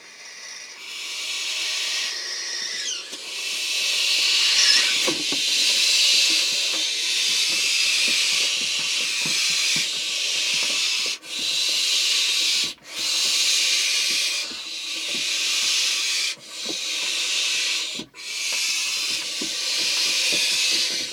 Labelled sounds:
Western Barn Owl (Tyto alba)
- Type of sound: begging call